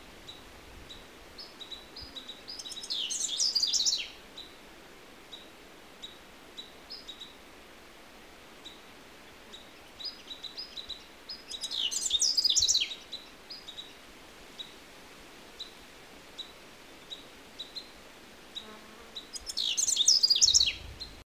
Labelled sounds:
House Wren (Troglodytes aedon)
- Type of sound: song